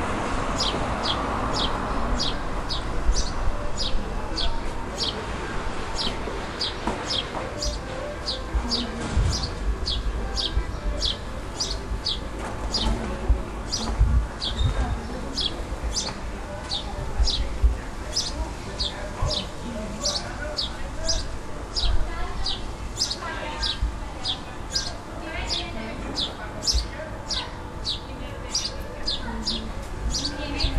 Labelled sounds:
House Sparrow (Passer domesticus)